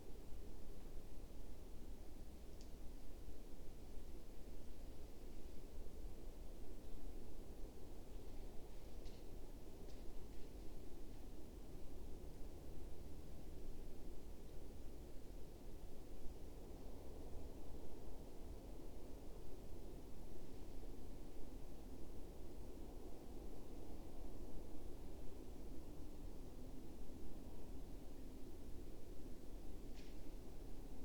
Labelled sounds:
Great Grey Owl (Strix nebulosa)
- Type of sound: song